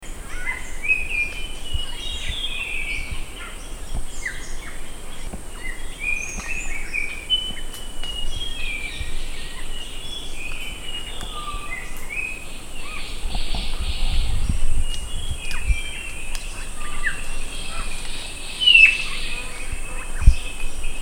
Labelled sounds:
Waller's Starling (Onychognathus walleri)
- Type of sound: call
- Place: Chowo Forest patch, Nyika NP, Malawi
- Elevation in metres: 2200
- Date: 2015-12-02 11:16